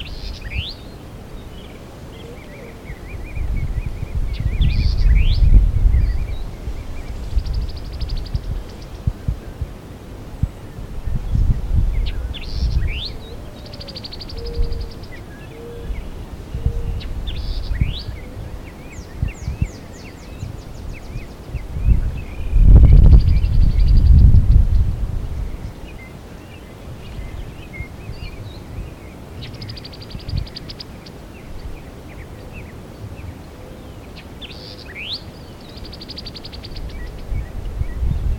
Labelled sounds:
White-eyed Vireo (Vireo griseus)
- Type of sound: song